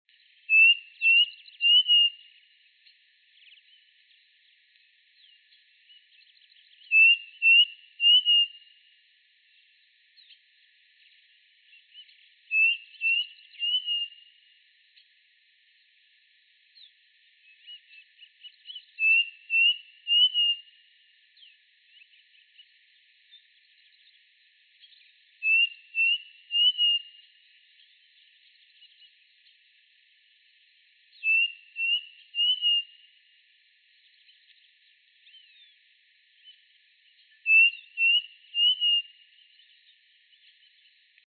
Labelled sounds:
Striped Cuckoo (Tapera naevia)
- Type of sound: song
- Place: Carajás National Park - Parauapebas - Pará - Brasíl, Brazil
- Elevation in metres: 150
- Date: 2017-04-14 09:00